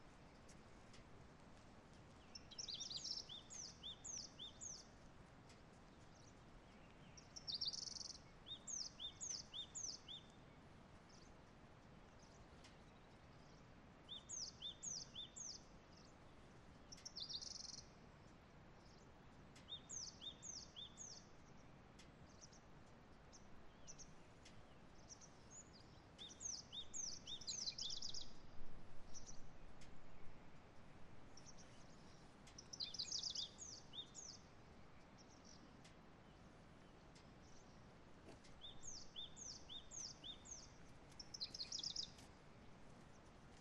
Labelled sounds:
Yellow-streaked Warbler (Phylloscopus armandii)
- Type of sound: song